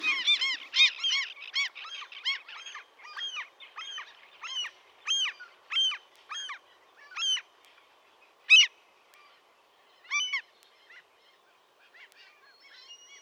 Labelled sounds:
Common Gull (Larus canus)
- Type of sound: call, flight call, song
- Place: Matsalu National Park, Ridala Parish, Läänemaa, Estonia
- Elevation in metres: 0
- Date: 2020-07-09 08:30